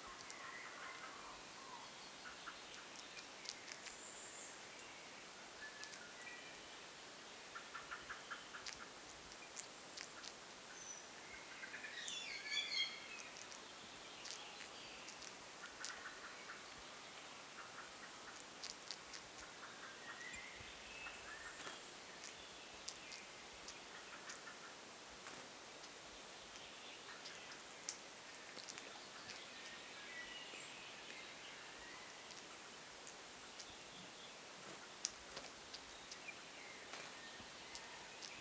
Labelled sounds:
Azores Bullfinch (Pyrrhula murina)
- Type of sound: call